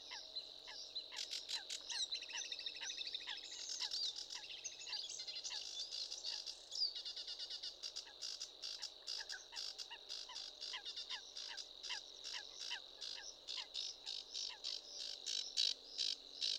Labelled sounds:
Sedge Warbler (Acrocephalus schoenobaenus)